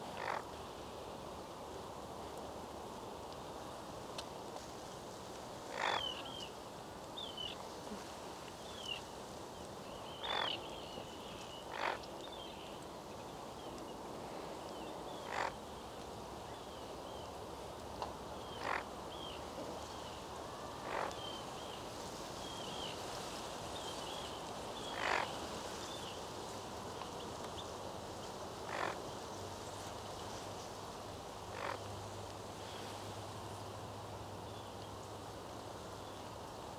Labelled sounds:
Eurasian Wigeon (Mareca penelope)
- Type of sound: call